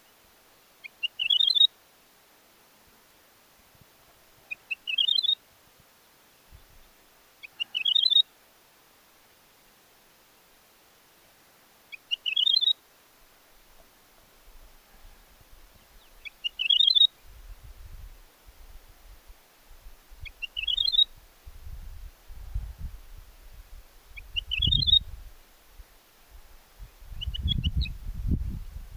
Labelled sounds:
Large-billed Lark (Galerida magnirostris)
- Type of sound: call